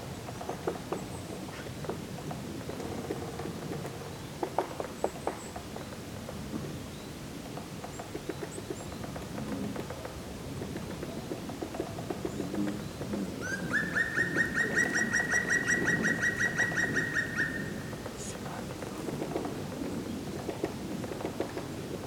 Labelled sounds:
Black Woodpecker (Dryocopus martius)
- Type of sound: call